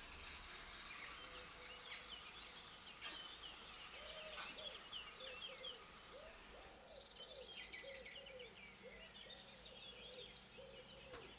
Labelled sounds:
Common Swift (Apus apus)
- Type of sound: flight call